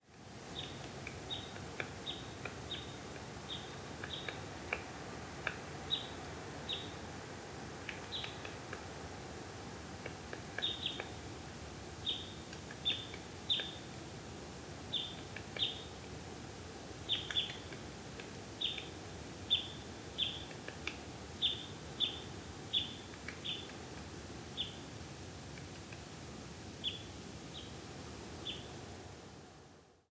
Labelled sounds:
Parrot Crossbill (Loxia pytyopsittacus)
- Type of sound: flight call
- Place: Kåddis, Umeå, Västerbottens län, Sweden
- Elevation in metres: 60
- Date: 2022-10-04 17:00